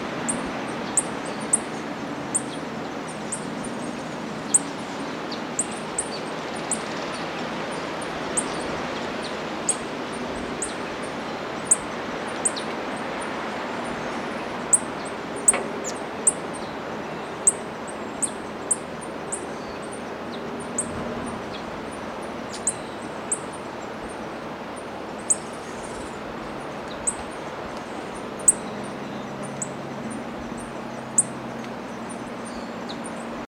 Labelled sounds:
Black-and-yellow Phainoptila (Phainoptila melanoxantha)
- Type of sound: call